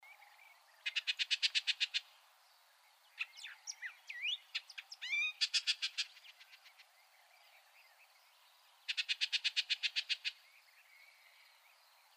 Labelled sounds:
Bullock's Oriole (Icterus bullockii)
- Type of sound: dawn song
- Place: Portal, Arizona, United States
- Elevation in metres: 1400
- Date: 2010-06-22 04:47
- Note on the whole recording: 2nd recording of this individual; second half of the recording has more singing; another bird in the background